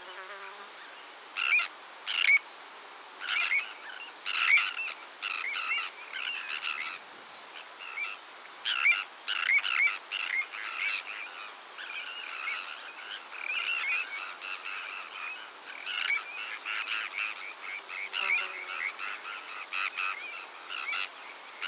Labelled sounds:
Sandwich Tern (Thalasseus sandvicensis)
- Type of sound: flight call